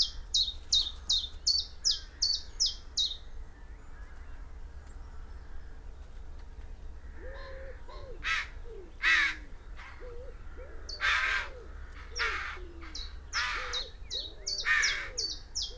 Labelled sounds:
Carrion Crow (Corvus corone)